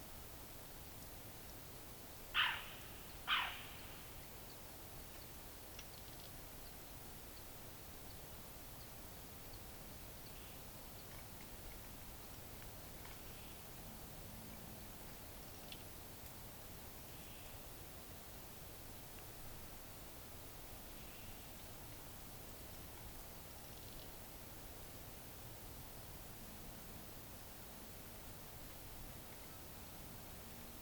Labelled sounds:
Australian Owlet-nightjar (Aegotheles cristatus)
- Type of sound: call
- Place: Deep Creek, District Council of Yankalilla, South Australia, Australia
- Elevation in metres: 120
- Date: 2019-06-06 02:30